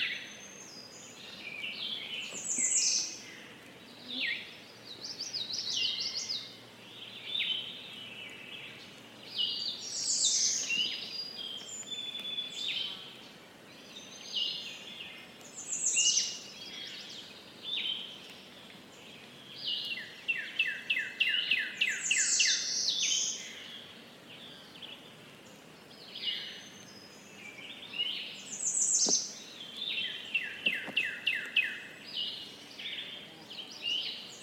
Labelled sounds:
American Redstart (Setophaga ruticilla)